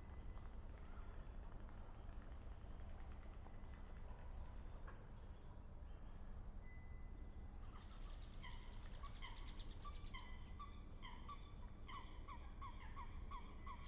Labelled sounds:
Short-toed Treecreeper (Certhia brachydactyla)
- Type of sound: song